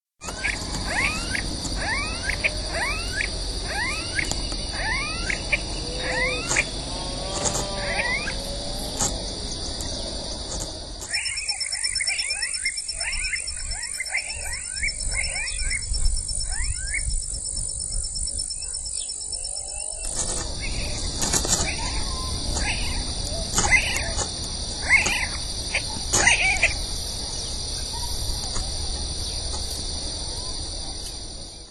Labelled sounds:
Smooth-billed Ani (Crotophaga ani)
- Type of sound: song
- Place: Colonia Garibaldi-Departamento de Salto, Uruguay
- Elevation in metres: 50
- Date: 2018-01-08 07:00